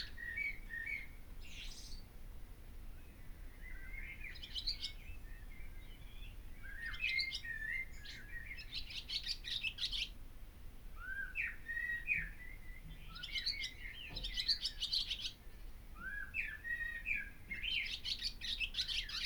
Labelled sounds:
Barn Swallow (Hirundo rustica)
- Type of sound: song